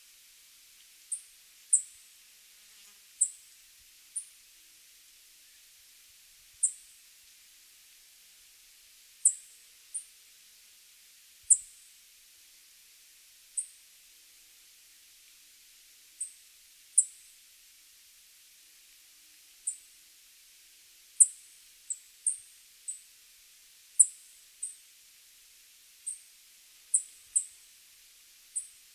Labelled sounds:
Spectacled Whitestart (Myioborus melanocephalus)